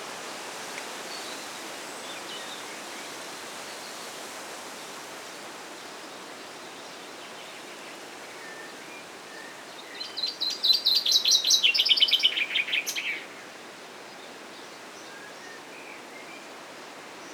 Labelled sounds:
Common Chaffinch (Fringilla coelebs)
- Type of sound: song